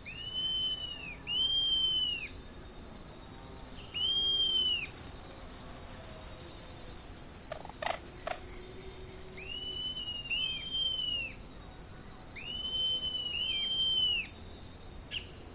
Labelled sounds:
Rusty-margined Flycatcher (Myiozetetes cayanensis)
- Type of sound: call